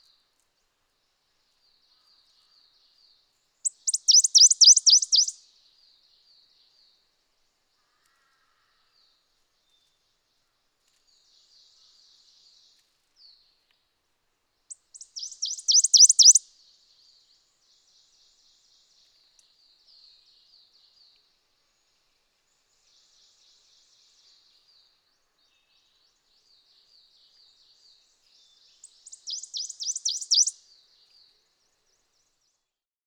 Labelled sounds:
Western Crowned Warbler (Phylloscopus occipitalis)